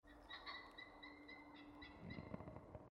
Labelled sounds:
Common Pheasant (Phasianus colchicus)
- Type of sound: alarm call, call
- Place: Gmina Pszczyna (near Łąka), pszczyński, śląskie, Poland
- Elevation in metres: 240
- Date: 2016-01-11 09:30